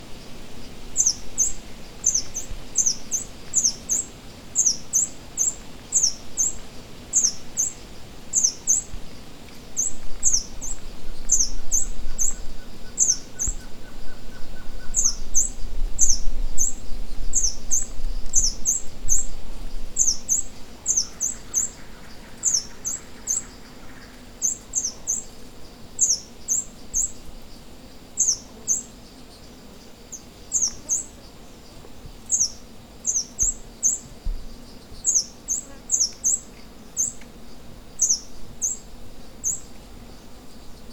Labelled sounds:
Buff-bellied Hermit (Phaethornis subochraceus)
- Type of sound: song
- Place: Bolivia
- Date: 2005-09-27
- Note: track 1